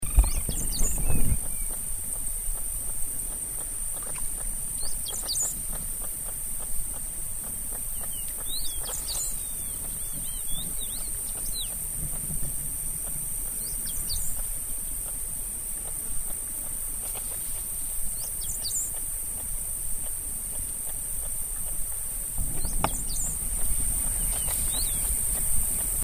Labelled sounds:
Azure Gallinule (Porphyrio flavirostris)
- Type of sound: call
- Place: Estancia La Clarita, Ruta 40 entre 41 y 42, Galarza, Corrientes, Argentina
- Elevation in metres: 50
- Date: 2011-11-29